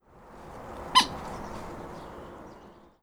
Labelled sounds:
Common Moorhen (Gallinula chloropus)
- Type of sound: call
- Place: Valle de Lecrín (near Padul), Granada, Andalusia, Spain
- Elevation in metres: 750
- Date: 2024-01-18 9:45